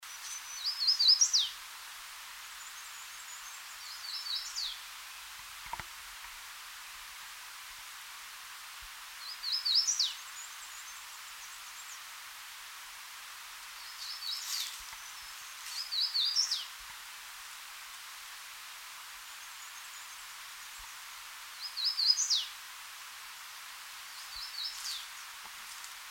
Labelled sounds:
Hooded Warbler (Setophaga citrina)
- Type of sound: song
- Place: Cumberland Falls, Whitley County, Kentucky, United States
- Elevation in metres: 240
- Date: 2015-04-24
- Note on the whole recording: In the afternoon, between 3:30PM and 4:30PM